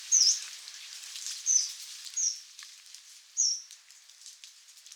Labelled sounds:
Yellow-browed Warbler (Phylloscopus inornatus)
- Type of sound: call
- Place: Audinghen, Pas-de-Calais, Hauts-de-France, France
- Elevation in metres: 60
- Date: 2020-10-03 07:30